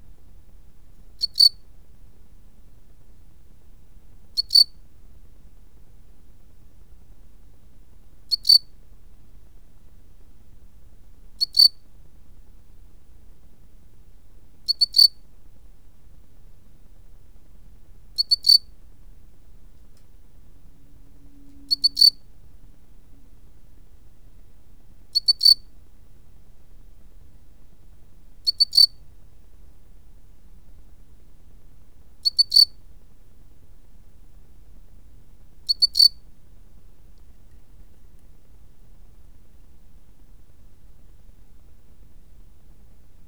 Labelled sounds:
Truljalia versicolor
- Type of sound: calling song
- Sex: male
- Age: adult
- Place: Chiang Mai, foothills of Doi Suthep, Huei Kaeo to Monthatarn Waterfall, Thailand
- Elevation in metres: 450
- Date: 1997-05-07 21:00
- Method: studio recording
- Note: Filename: 2559trul.wav; light: still light; tape no.: D34; filter: cut below 500 Hz; Abend-Serien (= unterbrochener Gesang), fehlt meist Anfang; ab 41.00 eine vollstaendige Serie